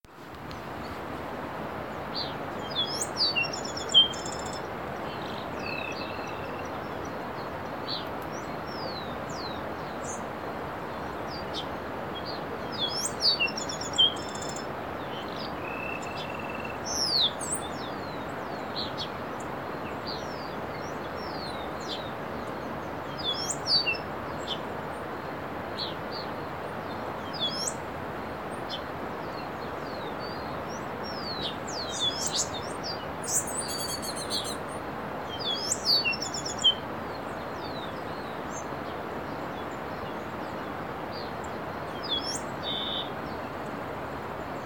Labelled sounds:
Black-and-white Seedeater (Sporophila luctuosa)
- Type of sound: song
- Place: La Mesenia, Jardín, Antioquia, Colombia
- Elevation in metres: 2100
- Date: 2017-11-17 07:00